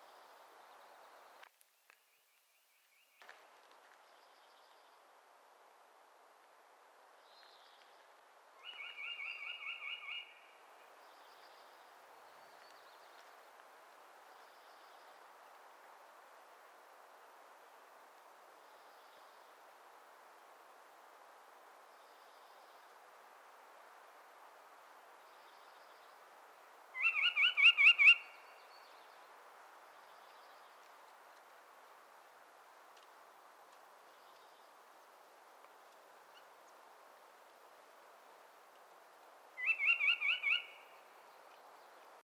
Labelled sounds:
White-breasted Nuthatch (Sitta carolinensis)